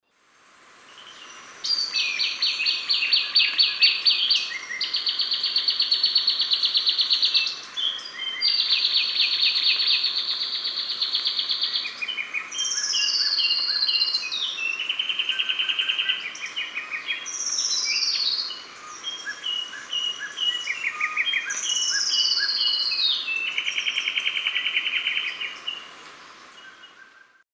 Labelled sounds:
Sepia-brown Wren (Cinnycerthia olivascens)
- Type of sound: duet
- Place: Esmeraldas: Río Negro Chico, S of Alto Tambo, Ecuador
- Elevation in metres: 1100